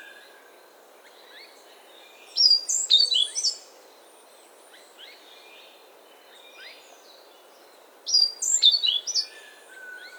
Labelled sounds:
Orange-billed Nightingale-Thrush (Catharus aurantiirostris)
- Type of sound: song